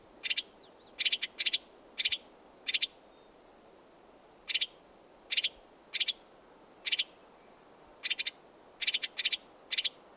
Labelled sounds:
Western Tanager (Piranga ludoviciana)
- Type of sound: call